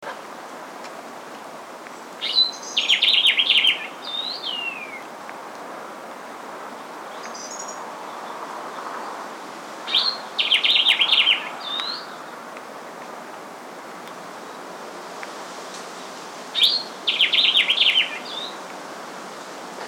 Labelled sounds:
Sombre Greenbul (Andropadus importunus)
- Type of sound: song
- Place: Harold Porter Botanical Gardens, Betty's Bay, South Africa
- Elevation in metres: 30
- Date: 2013-01-27 09:00